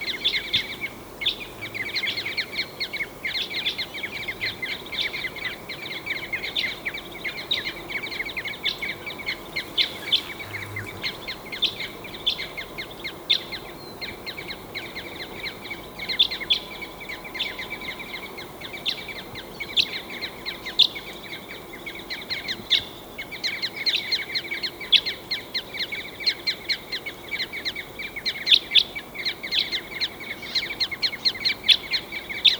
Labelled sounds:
Red Crossbill (Loxia curvirostra)